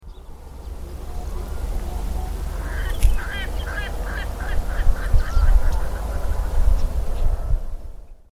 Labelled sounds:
Erckel's Spurfowl (Pternistis erckelii)
- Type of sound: song
- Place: Portuguese Bridge, Debre Libanos, Ethiopia
- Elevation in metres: 2500
- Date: 2010-12-05 08:00
- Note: Distant bird singing at the edge of a settlement